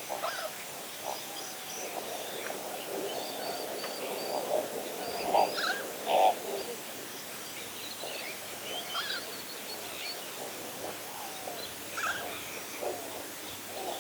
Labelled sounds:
Lesser Flamingo (Phoeniconaias minor)
- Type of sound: call